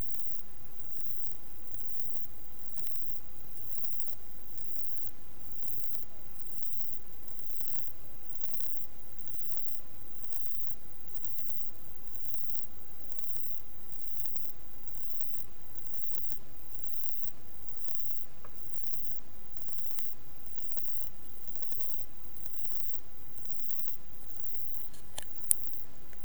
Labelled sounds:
Uromenus brevicollis
- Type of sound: calling song